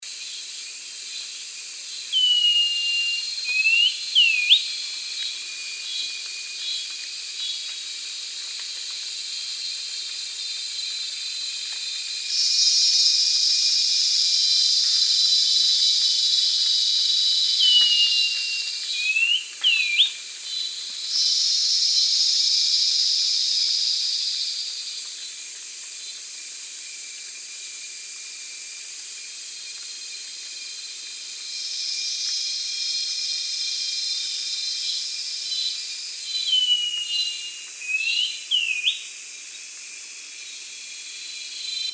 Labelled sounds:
Brown-winged Schiffornis (Schiffornis turdina)
- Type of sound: song
- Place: TI Coatá-Laranjal, south of Borba, AM, Brazil
- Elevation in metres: 30
- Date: 2004-08-15 09:40